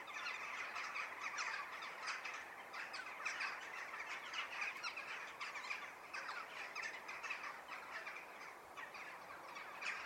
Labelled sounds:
Western Jackdaw (Coloeus monedula)